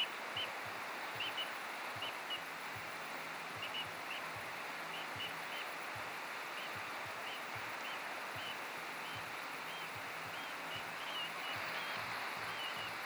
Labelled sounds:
Dunlin (Calidris alpina)